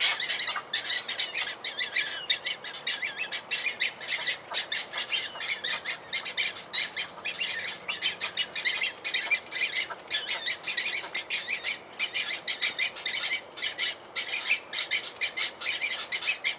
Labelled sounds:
Western Cattle Egret (Bubulcus ibis)
- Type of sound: begging call